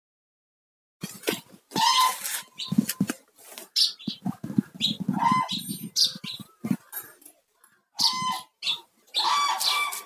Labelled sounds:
Black-necked Crane (Grus nigricollis)
- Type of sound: call
- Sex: female, male
- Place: Phobjika Valley, Central Bhutan, Bhutan
- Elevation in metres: 2900
- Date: 2019-12-22 08:30